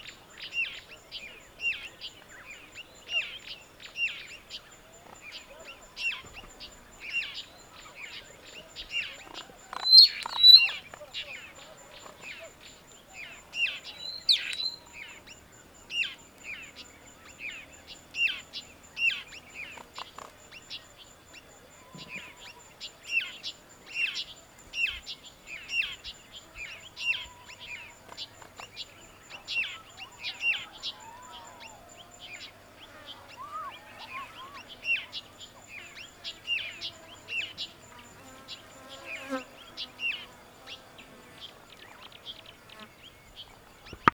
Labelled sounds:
Western Black-headed Batis (Batis erlangeri)